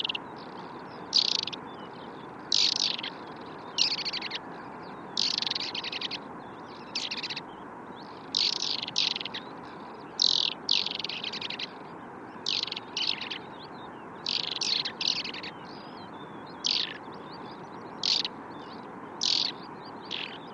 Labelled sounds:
Mediterranean Short-toed Lark (Alaudala rufescens)